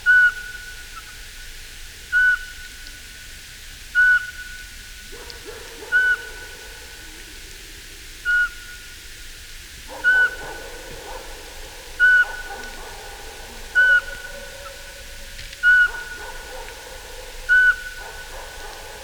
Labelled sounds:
Eurasian Pygmy Owl (Glaucidium passerinum)
- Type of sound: song